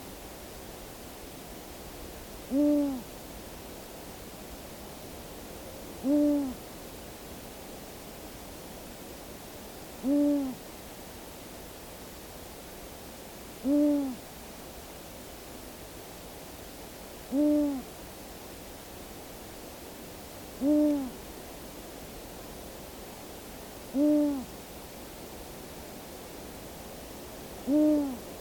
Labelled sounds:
Long-eared Owl (Asio otus)
- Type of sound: song